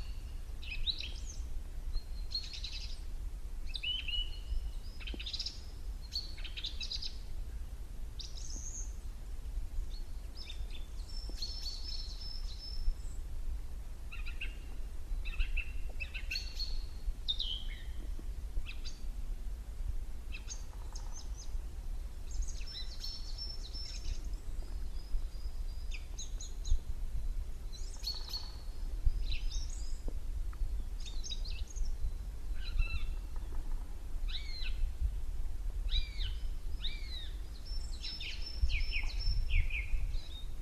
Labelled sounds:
Song Thrush (Turdus philomelos)
- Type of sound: song